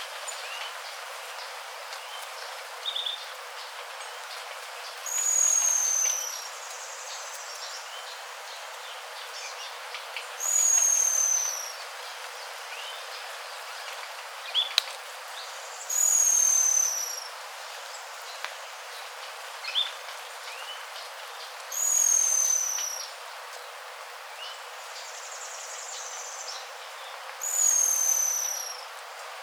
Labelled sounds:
White-whiskered Puffbird (Malacoptila panamensis)